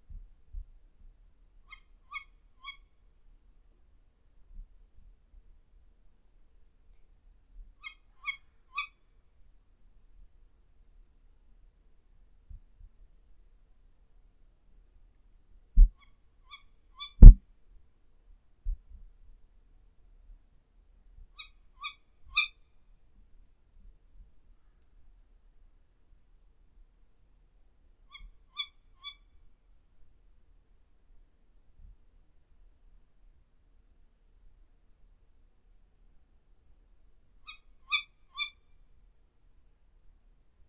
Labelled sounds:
Long-eared Owl (Asio otus)
- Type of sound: alarm call
- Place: Gmina Milicz (near Wróbliniec), milicki, Województwo dolnośląskie, Poland
- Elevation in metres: 110
- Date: 2016-06-08 02:00
- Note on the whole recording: Amplify